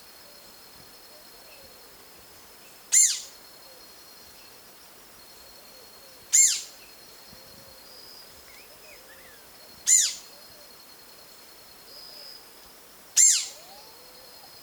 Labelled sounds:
Black-throated Grosbeak (Saltator fuliginosus)